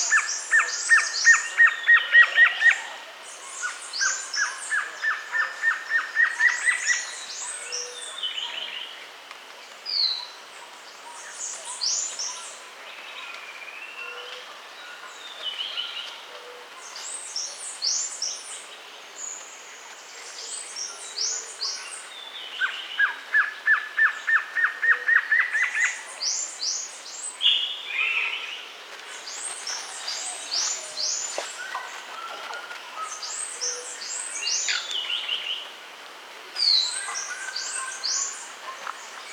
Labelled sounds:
Black-crested Antshrike (Sakesphorus canadensis)
- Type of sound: song